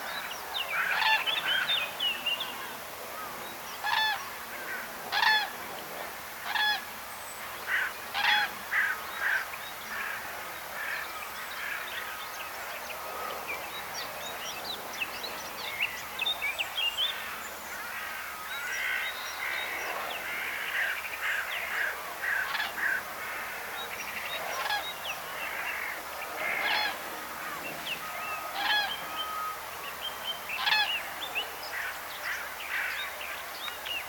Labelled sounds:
Common Crane (Grus grus)
- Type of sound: call, flight call
- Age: adult
- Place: Sajam Jakuševec (near Zagreb), City of Zagreb, Croatia
- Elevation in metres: 110
- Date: 2024-03-14 11:00